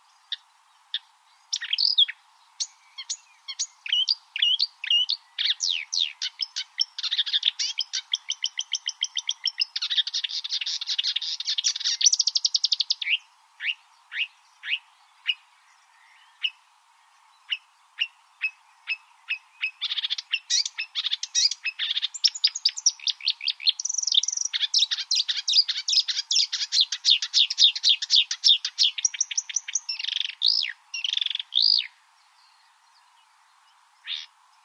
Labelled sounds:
Marsh Warbler (Acrocephalus palustris)
- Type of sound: song